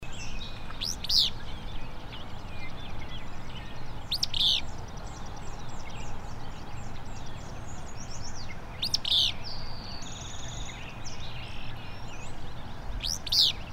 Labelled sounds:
Willow Flycatcher (Empidonax traillii)
- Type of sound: song
- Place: White Rocks/Dry Creek Trail Area, Boulder County, Colorado, United States
- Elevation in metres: 1500
- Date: 2015-05-31 06:05